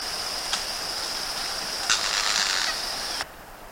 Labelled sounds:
Whitehead's Broadbill (Calyptomena whiteheadi)
- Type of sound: song
- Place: Sabah; Mt. Kinabalu National Park; close to the end of the Silau-Silau trail, Malaysia
- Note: Previously published on AVoCet as AV4911. Certainty: 100%. ID determined by: seen. GPS: estimate from Google Earth. Narration sounds fast. Recorded July 1989